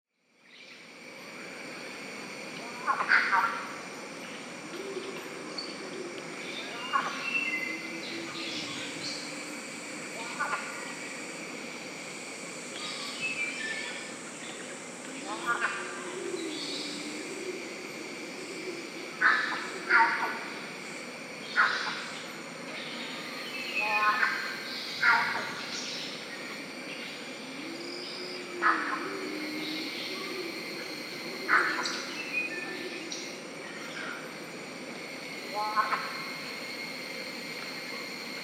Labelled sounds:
Yellow-faced Myna (Mino dumontii)
- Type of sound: call
- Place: near Malagufuk, Klasow Valley, Sorong, Papua Barat, Indonesia
- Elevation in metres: 100
- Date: 2019-08-11 07:00